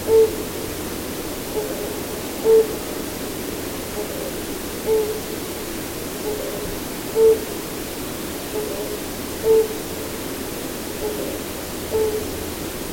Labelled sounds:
Flammulated Owl (Psiloscops flammeolus)
- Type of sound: call